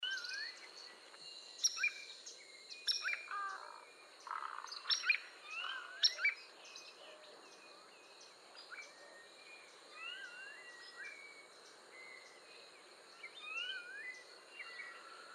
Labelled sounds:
Groove-billed Ani (Crotophaga sulcirostris)
- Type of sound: flight call
- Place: nr Puerto Arista, Chiapas, Mexico
- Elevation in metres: 10
- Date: 2015-03-30 07:07